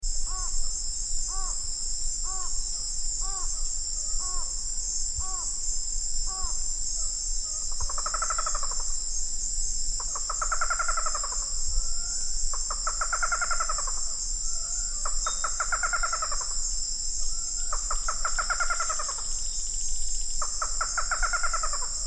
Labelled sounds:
Cryptic Forest Falcon (Micrastur mintoni)
- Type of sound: call
- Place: Fazenda Fartura, Santana do Araguaia, Pará, Brazil
- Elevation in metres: 190
- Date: 2022-05-26 18:26